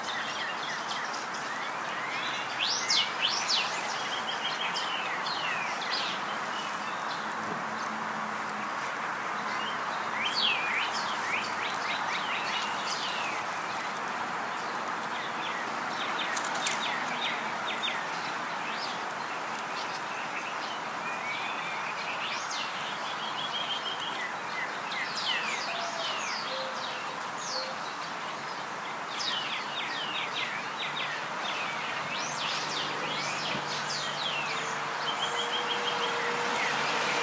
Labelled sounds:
Northern Cardinal (Cardinalis cardinalis)
- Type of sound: song